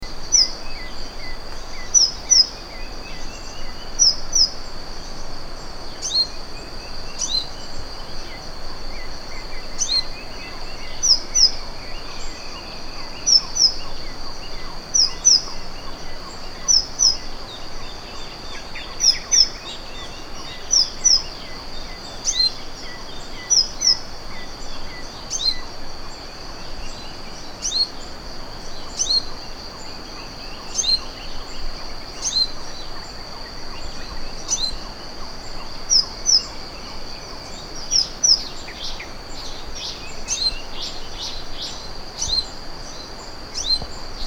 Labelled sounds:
Javan Sunbird (Aethopyga mystacalis)
- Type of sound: song
- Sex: male
- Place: Carita, West Java, Indonesia
- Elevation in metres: 240
- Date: 2012-11-01 08:10